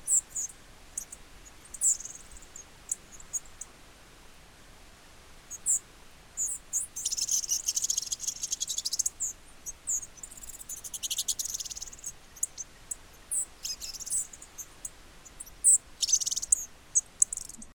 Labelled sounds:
Parodi's Hemispingus (Kleinothraupis parodii)